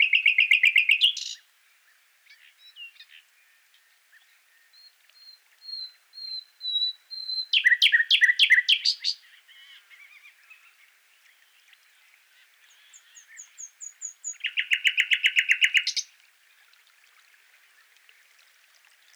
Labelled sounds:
Common Nightingale (Luscinia megarhynchos)
- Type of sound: song